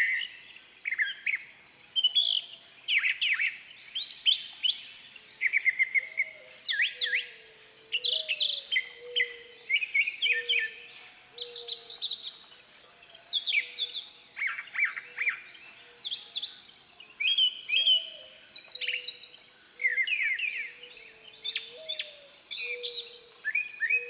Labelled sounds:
Brown Thrasher (Toxostoma rufum)
- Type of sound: song